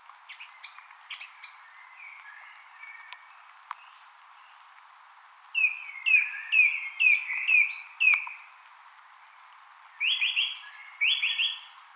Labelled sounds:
Song Thrush (Turdus philomelos)
- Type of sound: song